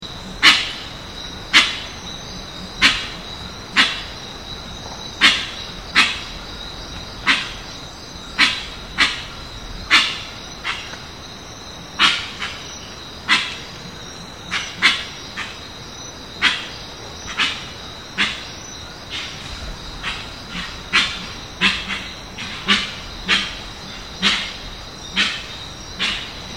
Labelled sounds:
Pale-winged Trumpeter (Psophia leucoptera)
- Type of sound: alarm call
- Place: Serranía Pilón, Pilón Lajas Biosphere Reserve, Beni, Bolivia
- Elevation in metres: 350
- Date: 1998-02-11 17:58
- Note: Two birds. At 900 m. LNS #88059